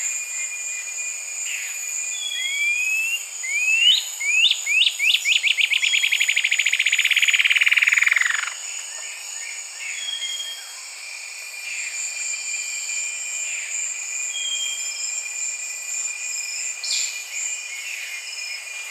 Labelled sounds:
Cinereous Antshrike (Thamnomanes caesius)
- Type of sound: song
- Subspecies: glaucus
- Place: Sani Lodge, Sucumbíos, Ecuador
- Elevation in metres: 240
- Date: 2019-05-25 09:30